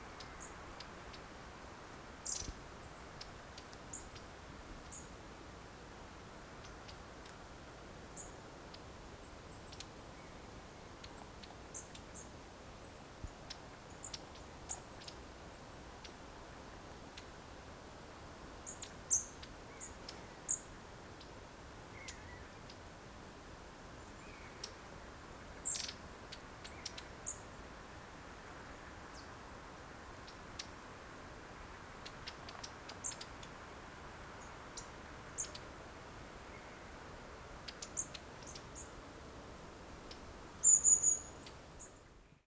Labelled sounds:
Long-tailed Tit (Aegithalos caudatus)
- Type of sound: call